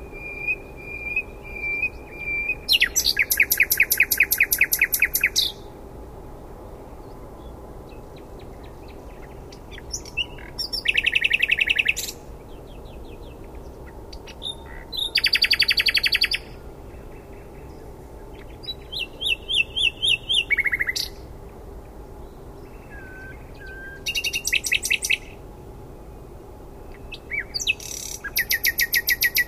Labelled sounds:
Common Nightingale (Luscinia megarhynchos)
- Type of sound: song